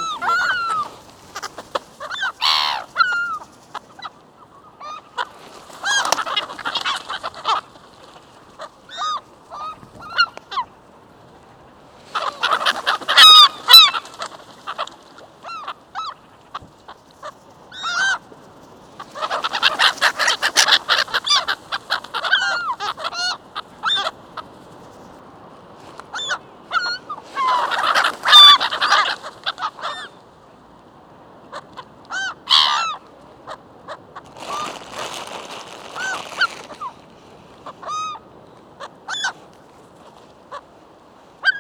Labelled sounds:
Common Gull (Larus canus)